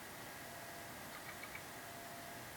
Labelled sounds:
Fieldfare (Turdus pilaris)
- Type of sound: flight call, nocturnal flight call
- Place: Châlons-en-Champagne, Marne, Grand Est, France
- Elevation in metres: 90
- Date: 2019-04-03 23:30